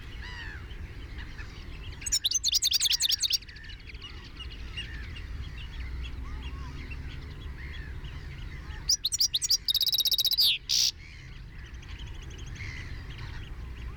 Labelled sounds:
Common Linnet (Linaria cannabina)